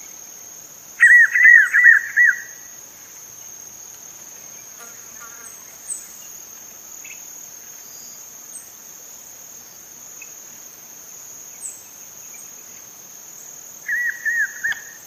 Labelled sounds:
Chaco Puffbird (Nystalus striatipectus)
- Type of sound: song
- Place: Bonito, Mato Grosso do Sul State, Brazil
- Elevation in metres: 500
- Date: 2019-03-05 7:42